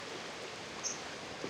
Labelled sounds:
White-throated Dipper (Cinclus cinclus)
- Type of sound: flight call
- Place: Menétrux-en-Joux, Jura, Bourgogne-Franche-Comté, France
- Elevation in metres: 650
- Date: 2021-03-27 09:00